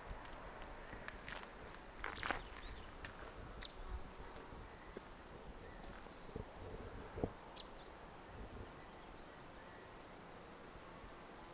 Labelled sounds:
Tickell's Leaf Warbler (Phylloscopus affinis)
- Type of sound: call